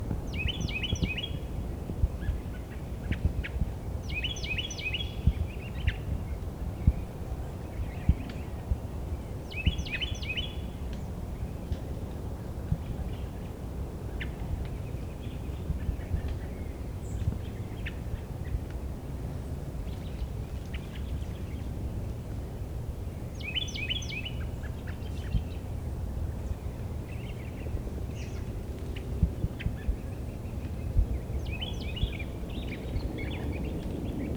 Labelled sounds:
Carolina Wren (Thryothorus ludovicianus)
- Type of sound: song
- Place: Sandy Hook, Monmouth Co., NJ, United States
- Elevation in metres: 0
- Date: 2022-12-30 09:00